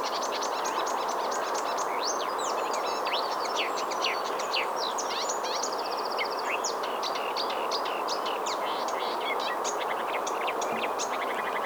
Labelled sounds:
Marsh Warbler (Acrocephalus palustris)
- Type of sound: song